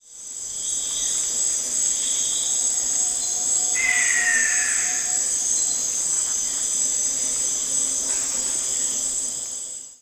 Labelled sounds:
Golden-green Woodpecker (Piculus chrysochloros)
- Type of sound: song
- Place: Montagne des chevaux - Roura, French Guiana
- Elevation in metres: 110
- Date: 2022-06-16 17:30